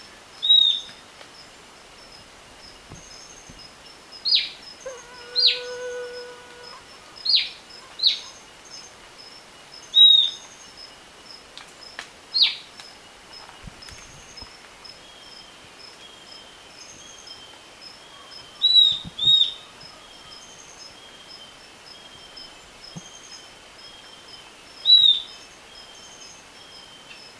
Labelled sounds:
Dot-winged Antwren (Microrhopias quixensis)